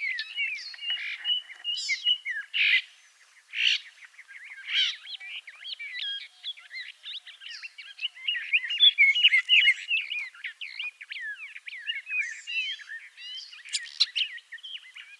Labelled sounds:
Grey Thrasher (Toxostoma cinereum)